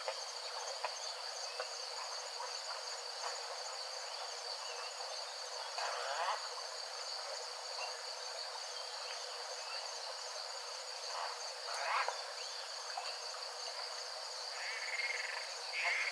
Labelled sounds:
Broad-billed Roller (Eurystomus glaucurus)
- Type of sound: call